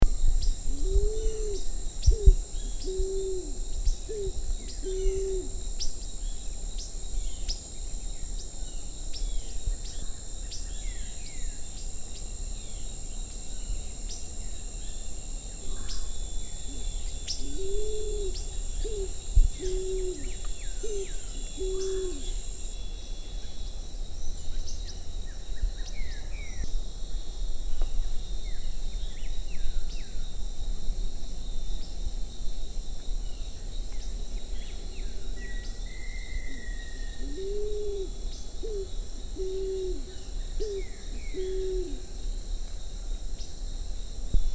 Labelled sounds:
Scaled Pigeon (Patagioenas speciosa)
- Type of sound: song
- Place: Lower Tambopata river, Madre de Dios, Peru
- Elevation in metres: 190
- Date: 2014-09-21 08:00
- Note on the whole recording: Bird at canopy of tall secondary forest with bamboo